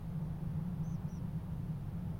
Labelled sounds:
European Pied Flycatcher (Ficedula hypoleuca)
- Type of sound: Nocturnal flight call, flight call
- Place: Trécon, Marne, Grand Est, France
- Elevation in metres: 100
- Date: 2019-09-06 05:30